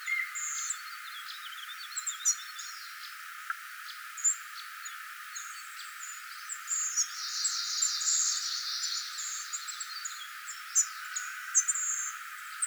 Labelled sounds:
Crested Tit-warbler (Leptopoecile elegans)
- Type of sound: call